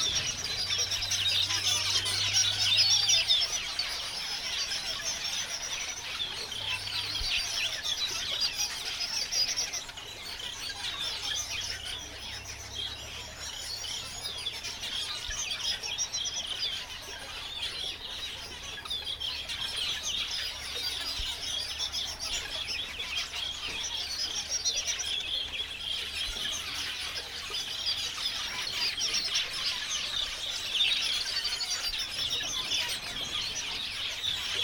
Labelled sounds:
Lesser Masked Weaver (Ploceus intermedius)
- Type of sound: song